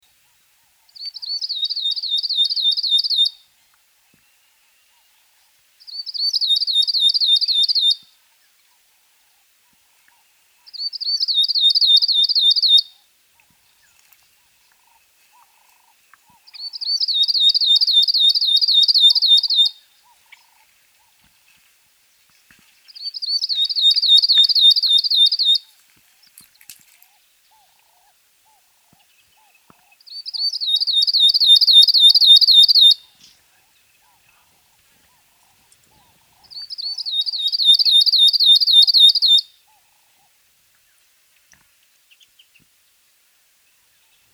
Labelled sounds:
Northern Grosbeak-Canary (Crithagra donaldsoni)
- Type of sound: song
- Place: Buduluk, Oromia, Ethiopia
- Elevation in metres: 1500
- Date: 2015-12-21